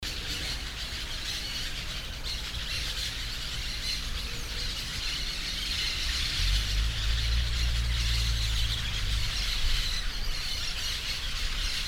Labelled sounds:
Orange-chinned Parakeet (Brotogeris jugularis)
- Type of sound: song
- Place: Torti, Panama
- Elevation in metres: 120
- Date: 2018-03-21 18:32
- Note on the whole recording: Scores of parakeets chattering at their night roost, right behind Avicar Hotel